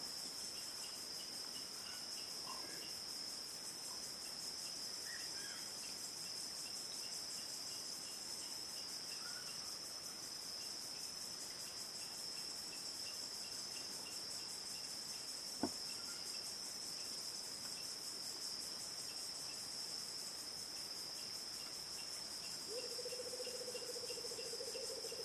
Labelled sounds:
Eared Pygmy Tyrant (Myiornis auricularis)
- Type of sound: call
- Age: adult
- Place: Fazenda São Miguel, Itajá, Goiás, Brazil
- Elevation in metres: 550
- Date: 2024-01-20 7:09
- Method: in the hand